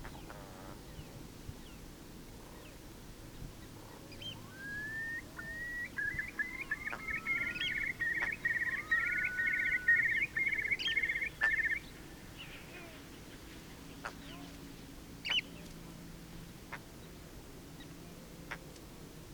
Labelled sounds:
Willow Ptarmigan (Lagopus lagopus)